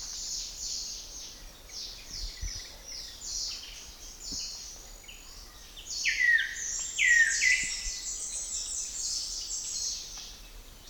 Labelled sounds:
African Emerald Cuckoo (Chrysococcyx cupreus)
- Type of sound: song